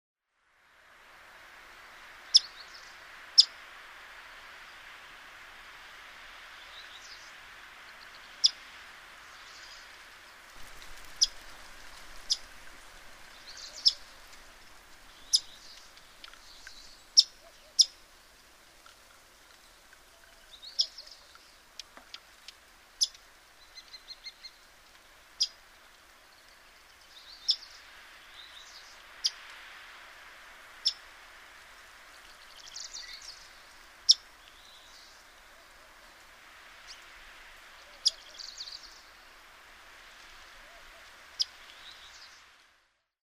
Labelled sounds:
African Silverbill (Euodice cantans)
- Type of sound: call
- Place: Ayn Hamran, Dhofar Governorate, Oman
- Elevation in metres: 110
- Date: 2023-01-25 07:30